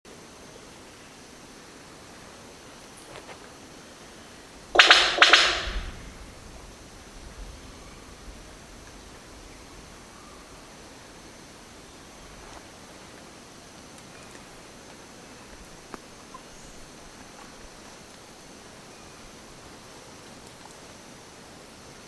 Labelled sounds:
Black Sicklebill (Epimachus fastosus)
- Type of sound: song
- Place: Arfak Mountains, Vogelkop, Papua, Indonesia
- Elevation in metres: 1800
- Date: 2018-09-25 13:00
- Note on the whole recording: Emitting a burst of steam which each call... that much power is generated to produce this most amazing sound